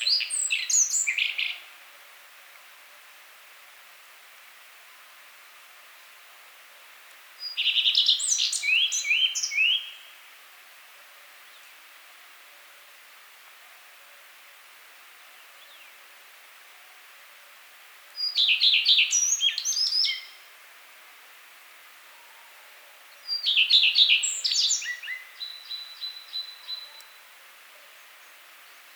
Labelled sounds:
Common Redstart (Phoenicurus phoenicurus)
- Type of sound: song